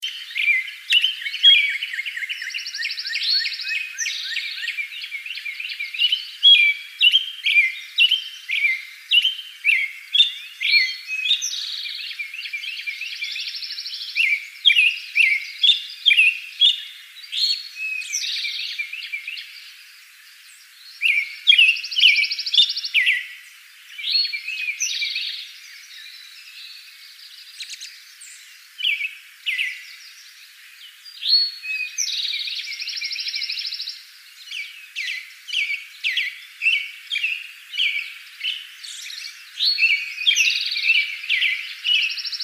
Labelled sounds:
American Robin (Turdus migratorius)
- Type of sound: song
- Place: 1, Charlotte (near Charlotte), Mecklenburg, North Carolina, United States
- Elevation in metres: 190
- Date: 2013-04-22 09:30